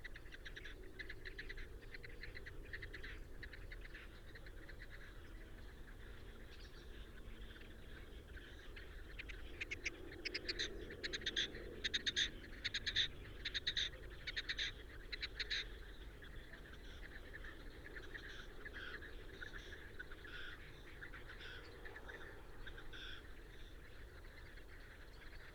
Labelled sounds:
Red-legged Partridge (Alectoris rufa)